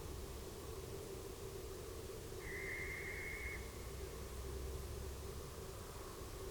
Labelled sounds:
Western Barn Owl (Tyto alba)
- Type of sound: call, flight call
- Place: Tjele, Viborg Municipality, Central Denmark Region, Denmark
- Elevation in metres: 10
- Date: 2024-04-08 23:00